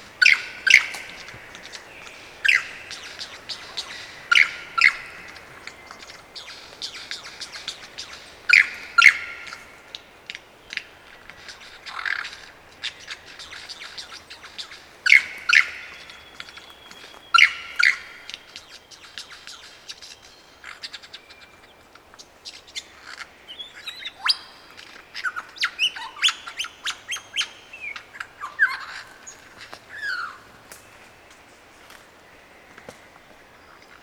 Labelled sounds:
Superb Lyrebird (Menura novaehollandiae)
- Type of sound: song